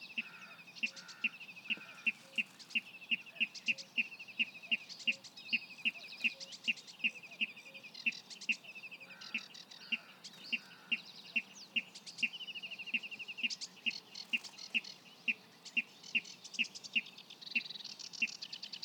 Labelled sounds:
Water Rail (Rallus aquaticus)
- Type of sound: call
- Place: Backa Våtmark, Falun, Sweden
- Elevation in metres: 120
- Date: 2019-05-21 04:35
- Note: Calls from the reed in the small lake